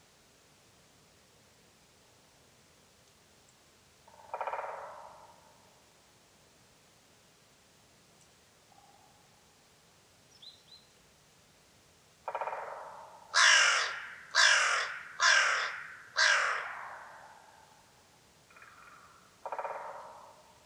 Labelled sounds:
Hooded Crow (Corvus cornix)
- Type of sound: call